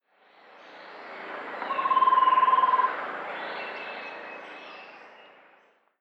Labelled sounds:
White-browed Scimitar Babbler (Pomatorhinus schisticeps)
- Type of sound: call
- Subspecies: olivaceus
- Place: Khlong Mon Substation, Khlong Saeng Wildlife Sanctuary, Suratthani Province, Thailand
- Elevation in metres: 100
- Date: 2016-03-16 07:15